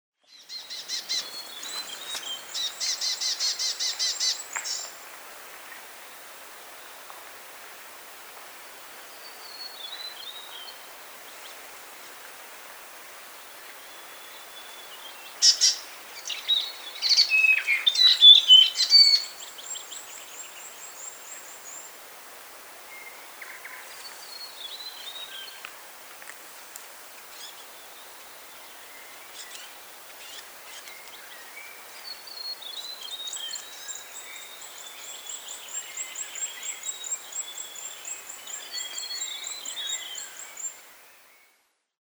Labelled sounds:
Pipipi (Mohoua novaeseelandiae)
- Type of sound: call, song
- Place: Paparoa National Park, New Zealand
- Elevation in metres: 300
- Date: 2016-11-17 17:30
- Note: Calls and song in response to playback from a small group of birds about 3-5m up in lowland podocarp forest